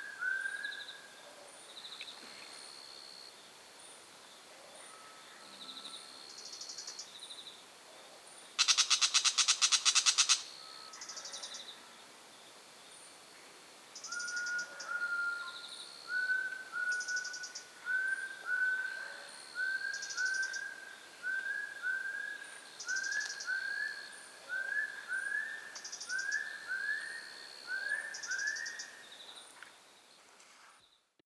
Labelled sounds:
Grey-backed Shrike (Lanius tephronotus)
- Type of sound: call